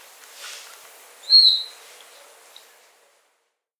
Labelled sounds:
Velvet-fronted Euphonia (Euphonia concinna)
- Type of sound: call
- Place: Mana Dulce, Cundinamarca, Colombia
- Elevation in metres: 380
- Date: 2020-04-07 15:00
- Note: This bird is from a couple which visits the lodge clearing every day and is frequently heard vocalizing like that